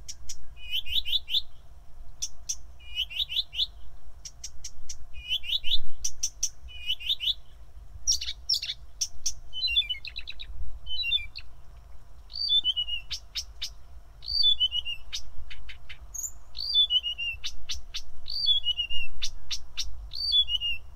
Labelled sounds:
Blyth's Reed Warbler (Acrocephalus dumetorum)